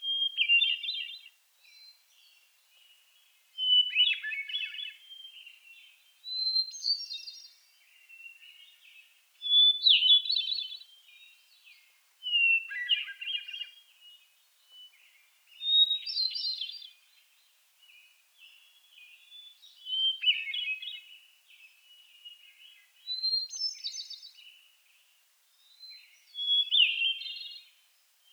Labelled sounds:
Hermit Thrush (Catharus guttatus)